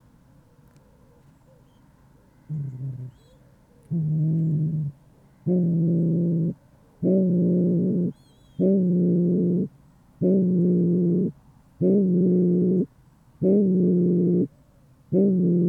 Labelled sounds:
Stock Dove (Columba oenas)
- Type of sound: call
- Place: Hessay, York, England, United Kingdom
- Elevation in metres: 20
- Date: 2022-08-08 06:30